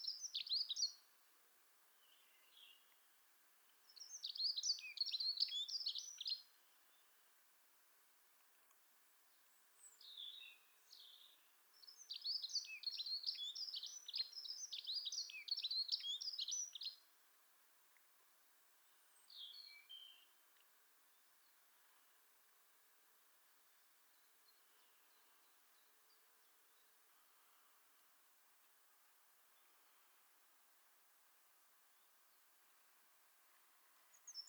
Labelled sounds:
Dunnock (Prunella modularis)
- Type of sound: song